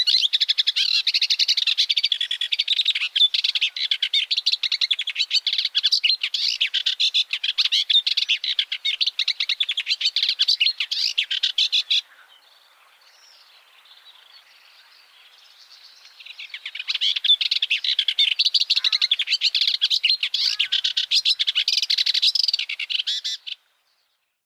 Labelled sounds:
Sykes's Warbler (Iduna rama)
- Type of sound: song